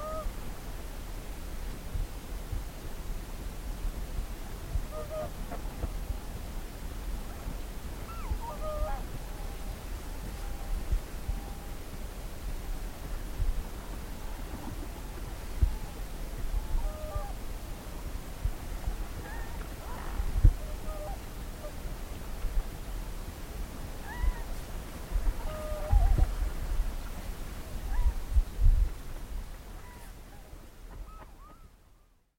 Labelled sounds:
Whooper Swan (Cygnus cygnus)